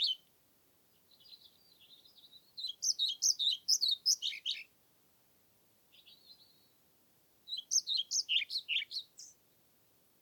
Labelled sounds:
European Pied Flycatcher (Ficedula hypoleuca)
- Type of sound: song